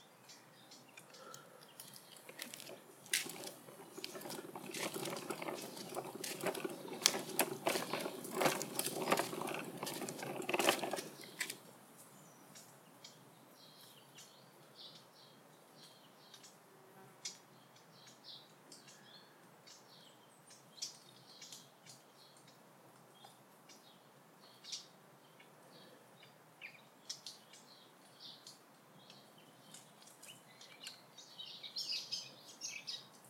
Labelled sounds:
Eurasian Blackcap (Sylvia atricapilla)
- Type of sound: call